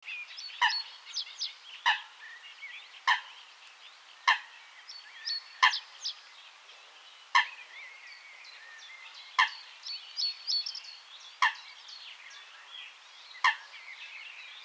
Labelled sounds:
Eurasian Coot (Fulica atra)
- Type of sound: call
- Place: Zellsee Südteich, Weilheim-Schongau (near Wessobrunn), Oberbayern, Bayern, Germany
- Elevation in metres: 600
- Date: 2019-05-04 08:41